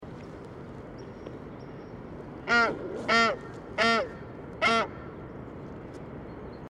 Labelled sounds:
Bar-headed Goose (Anser indicus)
- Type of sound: call
- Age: adult
- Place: Great Britain (near London), Greater London, England, United Kingdom
- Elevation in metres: 0
- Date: 2020-04-08 10:00